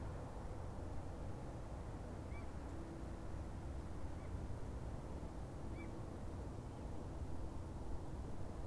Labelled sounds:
Common Gull (Larus canus)
- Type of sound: nocturnal flight call
- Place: Otegem, Belgium
- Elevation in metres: 30
- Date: 2023-03-21 20:40